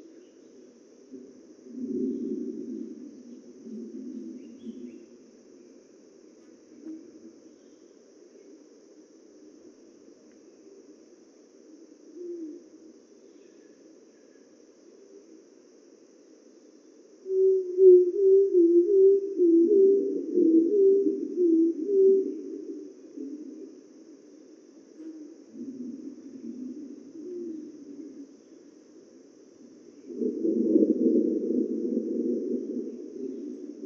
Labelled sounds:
Green-billed Coucal (Centropus chlororhynchos)
- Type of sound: song